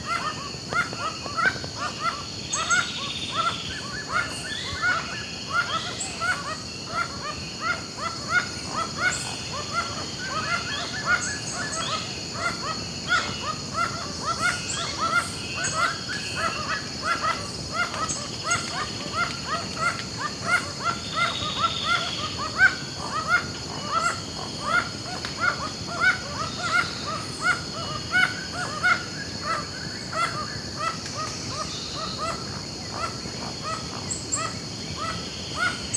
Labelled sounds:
Chestnut-tipped Toucanet (Aulacorhynchus derbianus)
- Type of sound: call